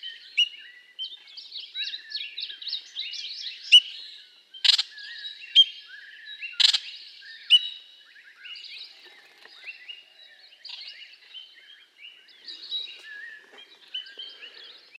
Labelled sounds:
Streak-backed Oriole (Icterus pustulatus)
- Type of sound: dawn song